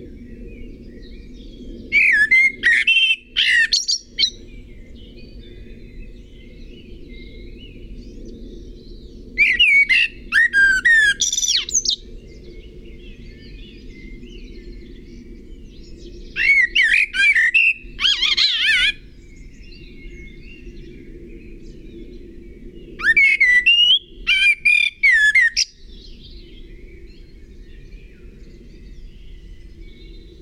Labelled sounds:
Common Blackbird (Turdus merula)
- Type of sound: song